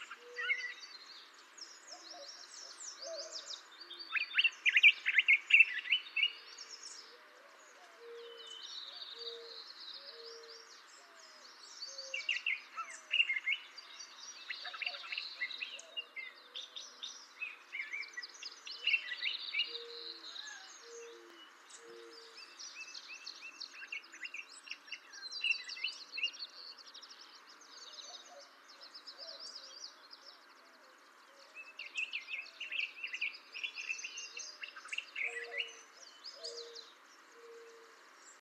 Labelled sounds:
Curve-billed Thrasher (Toxostoma curvirostre)